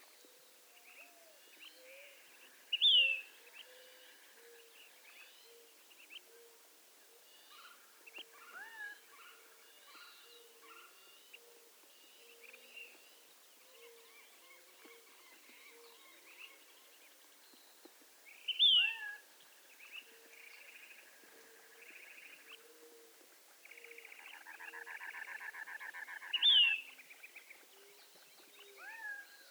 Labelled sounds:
Say's Phoebe (Sayornis saya)
- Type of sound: song